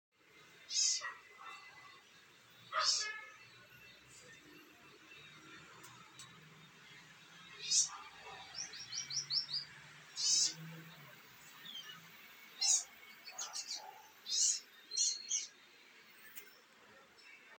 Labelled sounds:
Tropical Gnatcatcher (Polioptila plumbea)
- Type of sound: song
- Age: adult
- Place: Los Esteros (near Manta), Manta, Manabí, Ecuador
- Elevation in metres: 20
- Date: 2021-10-12 11:22